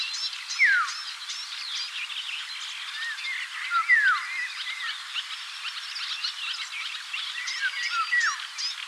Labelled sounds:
Eurasian Golden Oriole (Oriolus oriolus)
- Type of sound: call
- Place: Gedser, Kroghage, Denmark
- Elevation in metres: 2
- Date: 2010-06-06 07:51